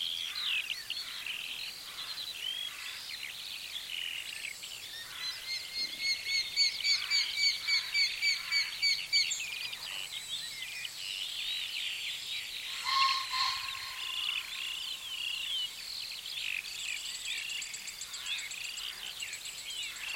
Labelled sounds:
Eurasian Hobby (Falco subbuteo)
- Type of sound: song